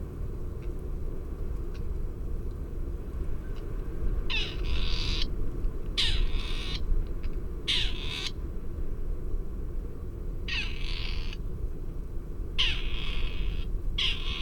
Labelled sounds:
Grey Partridge (Perdix perdix)
- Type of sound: call